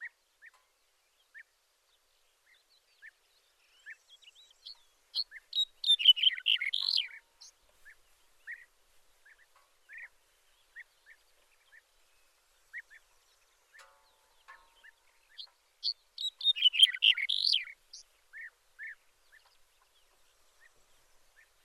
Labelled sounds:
Black-headed Bunting (Emberiza melanocephala)
- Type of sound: song